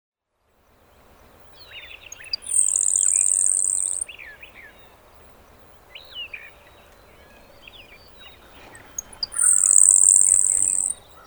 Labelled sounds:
Grasshopper Sparrow (Ammodramus savannarum)
- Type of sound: song
- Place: Beech Run Road, Preston Co., West Virginia, United States
- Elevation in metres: 630
- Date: 2010-05-07 9:50